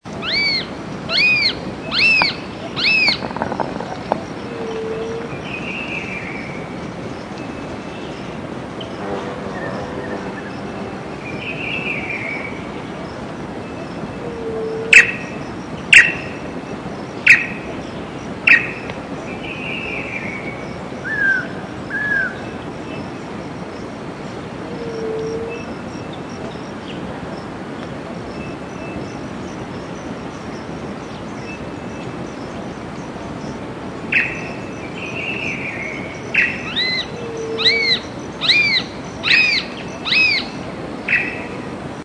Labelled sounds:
Roadside Hawk (Rupornis magnirostris)
- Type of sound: call
- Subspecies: nattereri
- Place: Porteiras, Altinho, Pernambuco, Brazil
- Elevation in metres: 460
- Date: 2005-12-23 10:00